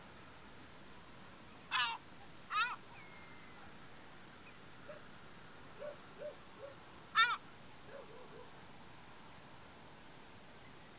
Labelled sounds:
Lesser Black-backed Gull (Larus fuscus)
- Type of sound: nocturnal flight call
- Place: Ballycotton, County Cork, Ireland
- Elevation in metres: 0
- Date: 2022-08-07 03:00